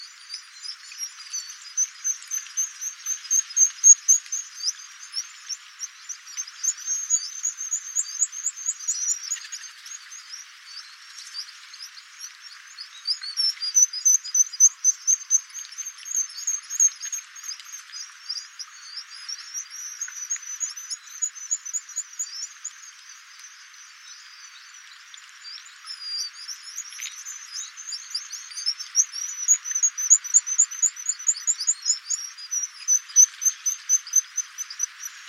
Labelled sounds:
Black Guillemot (Cepphus grylle)
- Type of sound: call
- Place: Karlsøy Municipality, Troms, Norway
- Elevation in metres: -10
- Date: 2008-06-06 13:30